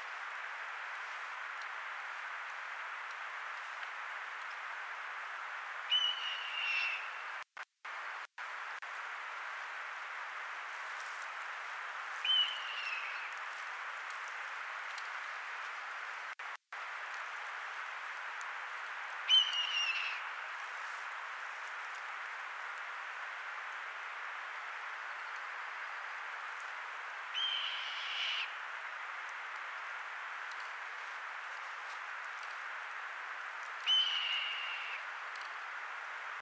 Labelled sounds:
Red-tailed Hawk (Buteo jamaicensis)
- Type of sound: call